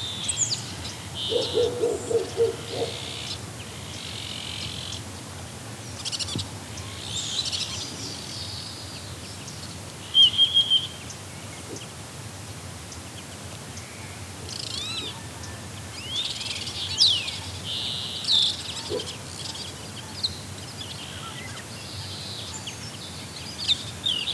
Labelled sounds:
Spotless Starling (Sturnus unicolor)
- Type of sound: call, song
- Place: Santa Maria, Tavira, Faro, Portugal
- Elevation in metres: 10
- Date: 2018-12-12 16:49